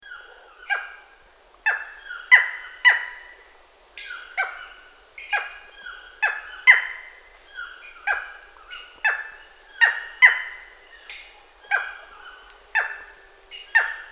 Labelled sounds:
Plumbeous Forest Falcon (Micrastur plumbeus)
- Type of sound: song
- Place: Reserva Mangaloma, Pichincha, Ecuador
- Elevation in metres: 600
- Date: 2010-09-26 11:00